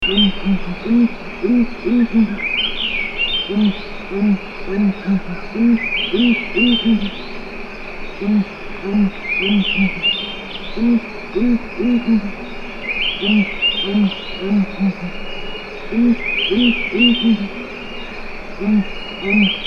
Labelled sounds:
Southern Ground Hornbill (Bucorvus leadbeateri)
- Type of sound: call
- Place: Dzalamyama - s of lodge nr dambo, Central Region, Malawi
- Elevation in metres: 1200
- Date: 2015-11-27 05:42
- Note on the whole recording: One of two birds calling as it got light, different bird to XC298530